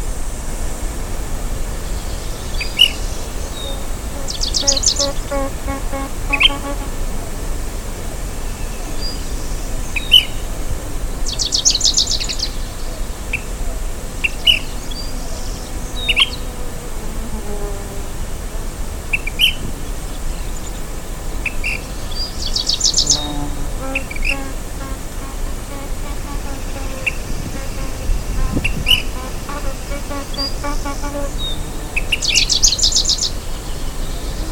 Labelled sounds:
Ash-throated Flycatcher (Myiarchus cinerascens)
- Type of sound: call